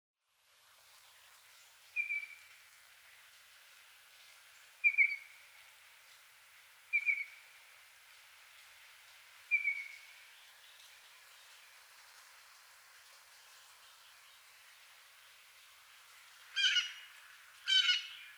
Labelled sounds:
Blue Jay (Cyanocitta cristata)
- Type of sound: call
- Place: Oak Hammock Trail, Merritt Island NWR, Brevard County, Florida, United States
- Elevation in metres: 0
- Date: 2013-09-24 09:46